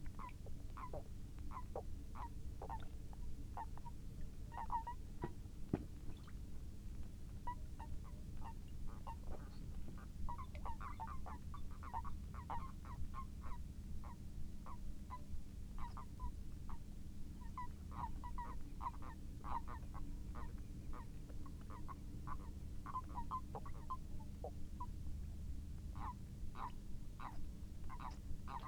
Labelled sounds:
Common Toad (Bufo bufo)
- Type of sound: advertisement call